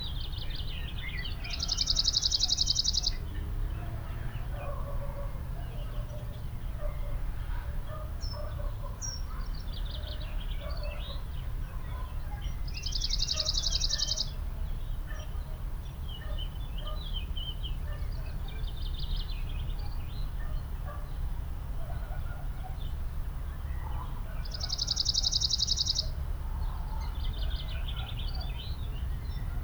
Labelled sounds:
Cirl Bunting (Emberiza cirlus)
- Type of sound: song
- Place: Brenzone (near Brenzone sul Garda), Provincia di Verona, Veneto, Italy
- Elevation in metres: 160
- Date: 2018-06-24 18:40